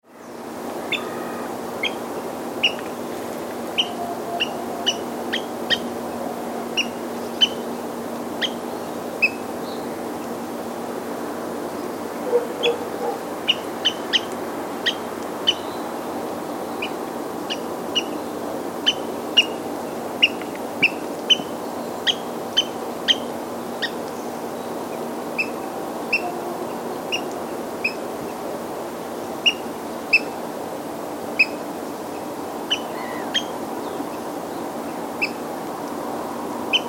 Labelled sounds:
Water Rail (Rallus aquaticus)
- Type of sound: call
- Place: Brañas de Laíño, Dodro, A Coruña, Galicia, Spain
- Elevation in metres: 0
- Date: 2020-11-25 13:30
- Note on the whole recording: tick calls among the reeds